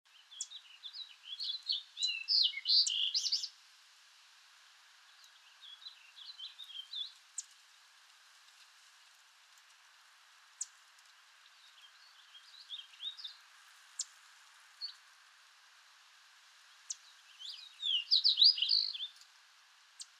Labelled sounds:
Slate-colored Fox Sparrow (Passerella schistacea)
- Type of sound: imitation, song, mimicry/imitation
- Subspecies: canescens
- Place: Kingston Canyon, Toiyabe Range, Nevada, United States
- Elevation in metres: 2100
- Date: 2018-06-05 18:08